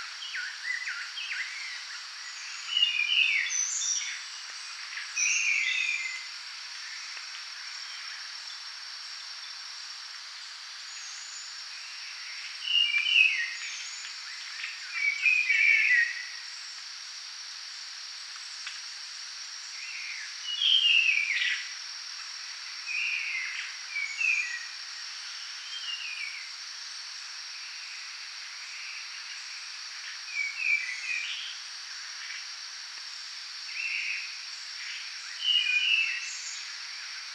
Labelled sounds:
Mangrove Blue Flycatcher (Cyornis rufigastra)